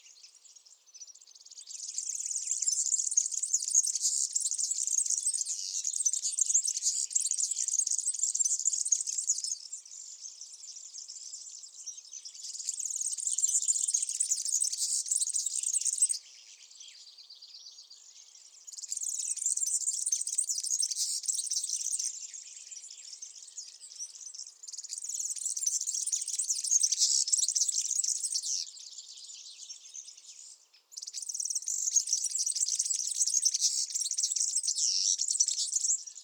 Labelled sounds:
European Serin (Serinus serinus)
- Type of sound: song
- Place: Arrondissement de Prades (near Arboussols), Pyrénées-Orientales, Occitanie, prieuré de Marcevol, France
- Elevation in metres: 550
- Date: 2022-03-14 10:25
- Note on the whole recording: Dodotronic parabole - Tascam DR05X